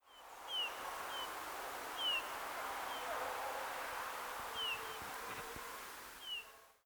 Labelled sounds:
Eurasian Bullfinch (Pyrrhula pyrrhula)
- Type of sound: flight call
- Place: Saint-Vallier, Charente, Nouvelle-Aquitaine, France
- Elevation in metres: 110
- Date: 2019-12-28 10:30